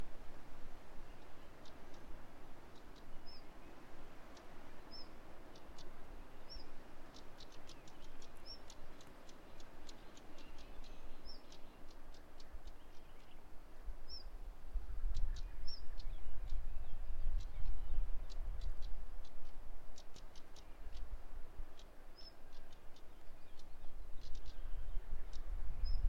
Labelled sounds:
African Stonechat (Saxicola torquatus)
- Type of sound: call
- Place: Lago, Niassa, Mozambique
- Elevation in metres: 1800
- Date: 2016-11-22